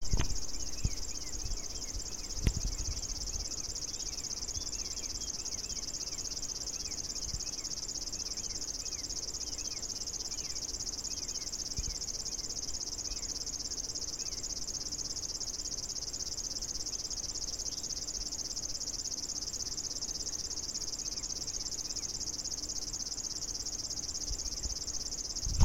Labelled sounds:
River Warbler (Locustella fluviatilis)
- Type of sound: song
- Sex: male
- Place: Nyköping--Brandholmen, Sweden
- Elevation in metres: 2
- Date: 2021-06-11 01:15